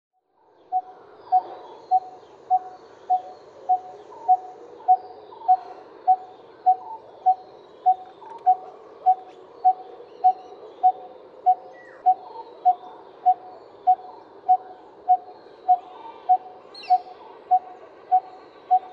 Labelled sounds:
Coppersmith Barbet (Psilopogon haemacephalus)
- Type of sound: song
- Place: Surrey Birds Sanctuary, Sri Lanka
- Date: 2016-03-25 8:30